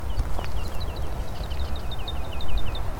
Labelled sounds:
Woodlark (Lullula arborea)
- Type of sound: song
- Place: Alt Camp (near El Pla de Santa Maria), Tarragona, Catalunya, Spain
- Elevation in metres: 320
- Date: 2020-09-21 08:00
- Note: +dB; high-pass filtered (2500Hz)